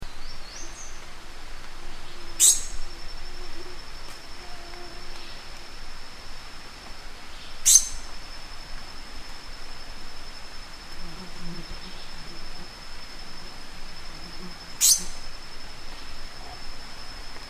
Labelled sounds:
Black-cheeked Gnateater (Conopophaga melanops)
- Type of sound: call, song
- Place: RPPN Prima Luna, Nova Trento, Santa Catarina, Brazil
- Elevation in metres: 300
- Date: 2014-01-12 08:00